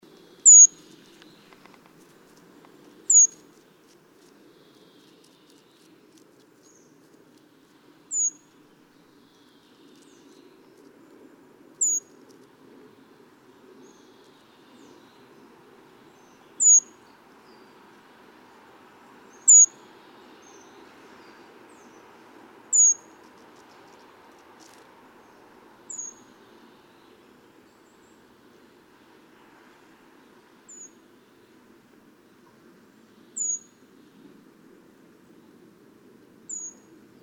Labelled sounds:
Eurasian Treecreeper (Certhia familiaris)
- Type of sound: call
- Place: Montagagne, Ariège, Occitanie, France
- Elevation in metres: 1100
- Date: 2019-07-19 10:00